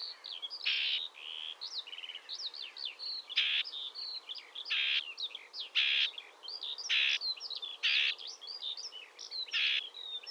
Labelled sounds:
Common Whitethroat (Curruca communis)